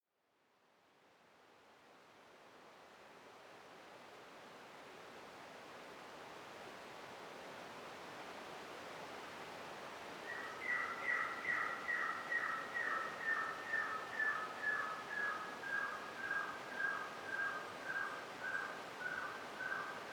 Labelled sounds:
Dark-backed Wood Quail (Odontophorus melanonotus)
- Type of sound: song
- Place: Reserva Natural río Ñambí, Vereda el Barro, Altaquer, Barbacoas, Nariño., Colombia
- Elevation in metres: 1100
- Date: 2014-02-02 07:59
- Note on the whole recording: Distance: 50 m to mic. ID accurancy: 75%. Habitat: Understory of Low montane rain forest. Code: NAMBI _1650. TASCAM DR 100 MKII with Sennheiser ME 66